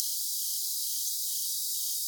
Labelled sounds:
Orange-crowned Warbler (Leiothlypis celata)
- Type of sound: nocturnal flight call
- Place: Rahway, Union County, New Jersey, United States
- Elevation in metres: 10
- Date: 2021-10-15 00:00